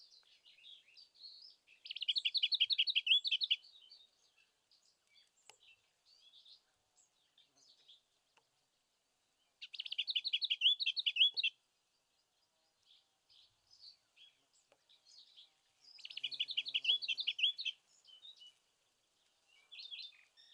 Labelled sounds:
Lesser Whitethroat (Curruca curruca)
- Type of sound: song